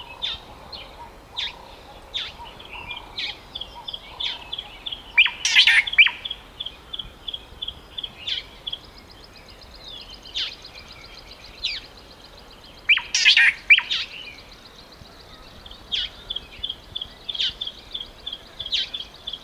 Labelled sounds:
Crimson-breasted Shrike (Laniarius atrococcineus)
- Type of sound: call